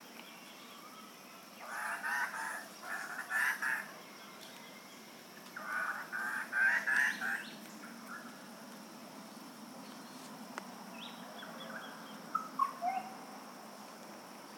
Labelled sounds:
Silver-backed Butcherbird (Cracticus argenteus)
- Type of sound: call, song
- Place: Batchelor Outdoor Education Centre, Coomalie Shire, Northern Territory, Australia
- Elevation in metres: 110
- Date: 2023-09-27 07:30